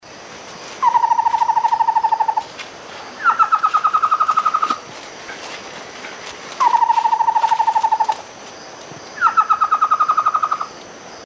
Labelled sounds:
Amazonian Antpitta (Hylopezus berlepschi)
- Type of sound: call
- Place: Amazonia Lodge, Alto Madre de Dios, Peru
- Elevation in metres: 500
- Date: 2004-10-17
- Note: Not seen, 2 different birds, male and female?